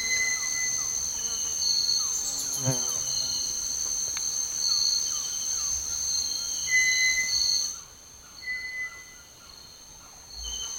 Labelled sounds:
Cinereous Tinamou (Crypturellus cinereus)
- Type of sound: song